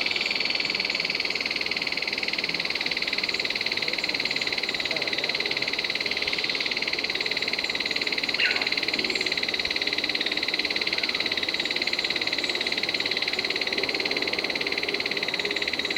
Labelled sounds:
Pale-browed Treehunter (Cichlocolaptes leucophrus)
- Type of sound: song